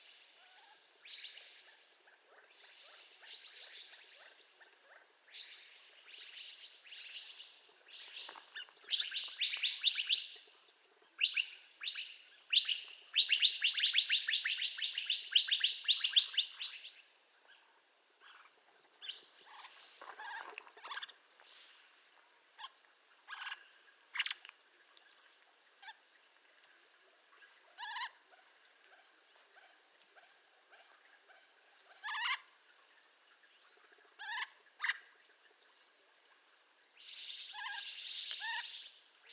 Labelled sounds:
Curve-billed Thrasher (Toxostoma curvirostre)